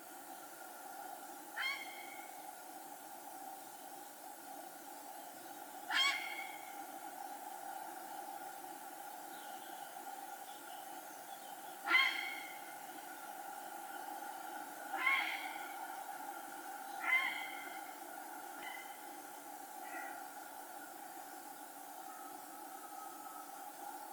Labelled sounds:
Grey Heron (Ardea cinerea)
- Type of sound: call, flight call
- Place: Bobingen / Schwettinger -in Bayern, Germany
- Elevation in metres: 516
- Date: 2021-12-26